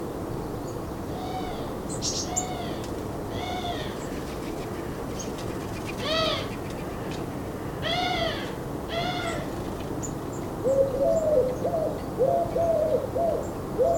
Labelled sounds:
Eurasian Collared Dove (Streptopelia decaocto)
- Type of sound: flight call, song
- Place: Great Britain (near Shirley), West Midlands, England, United Kingdom
- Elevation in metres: 130
- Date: 2021-08-03 06:00
- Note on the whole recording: Recorded in a suburban garden where they breed during the breeding season. No modifications to the recording have been made